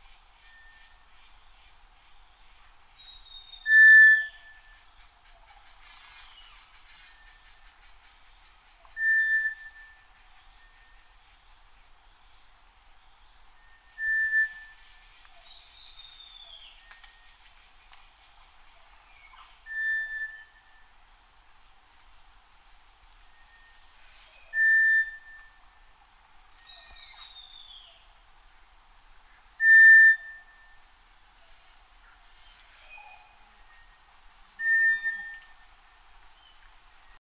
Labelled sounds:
Cinereous Tinamou (Crypturellus cinereus)
- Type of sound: song